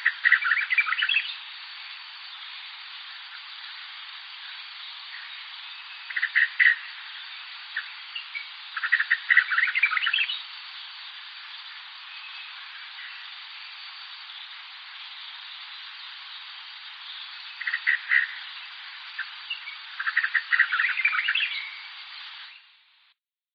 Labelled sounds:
Little Greenbul (Eurillas virens)
- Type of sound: song